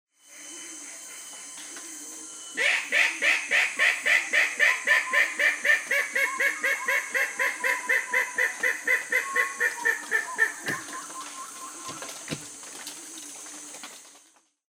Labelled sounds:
Red-necked Crake (Rallina tricolor)
- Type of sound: song
- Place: Near Bisiabru, Idam River, West Sepik Province, Papua New Guinea
- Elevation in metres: 70
- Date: 2017-12-08 07:30